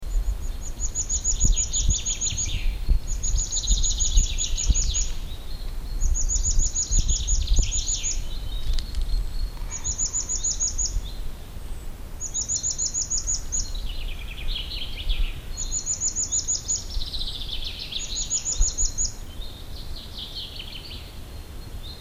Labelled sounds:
European Crested Tit (Lophophanes cristatus)
- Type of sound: alarm call
- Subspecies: abadiei
- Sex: female, male
- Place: La Teste-de-Buch, Gironde, Aquitaine, France
- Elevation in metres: 40
- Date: 2014-03-17 11:30
- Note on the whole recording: PIne forest close to the sea. We saw two small passerines flying from branch to branch high at tree top while calling. With the sun in front of us, it was impossible to identify safely the birds. We only saw the whitish underparts. However, we think they are European Crested Tits because they were in the area of their nest-site which is close to the track. Probably an alarm call